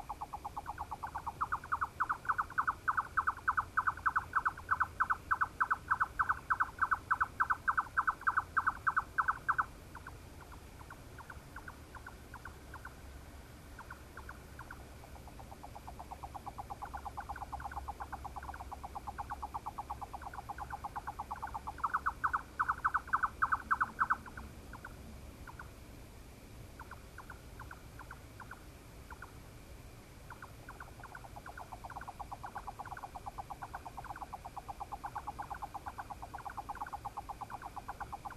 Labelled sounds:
Red-necked Nightjar (Caprimulgus ruficollis)